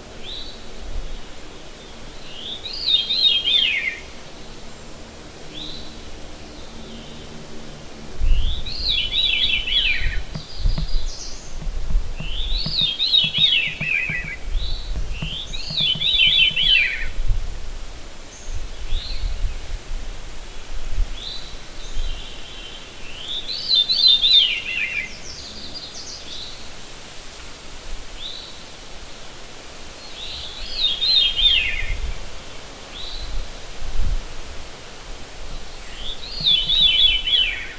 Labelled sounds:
Veery (Catharus fuscescens)
- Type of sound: song